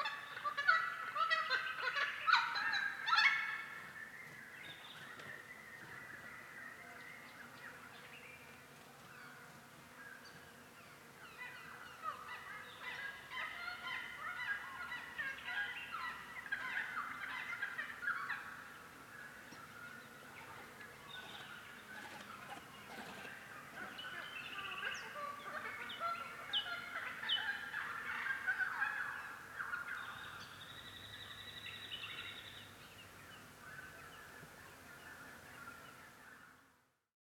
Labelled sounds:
Noisy Friarbird (Philemon corniculatus)
- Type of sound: call